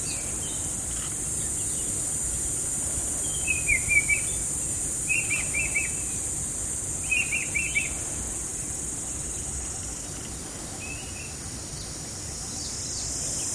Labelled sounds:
Banded Bay Cuckoo (Cacomantis sonneratii)